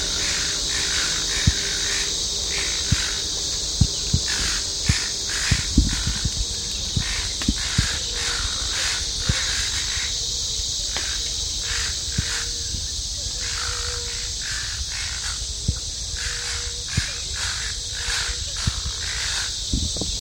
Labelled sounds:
White-headed Wren (Campylorhynchus albobrunneus)
- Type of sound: call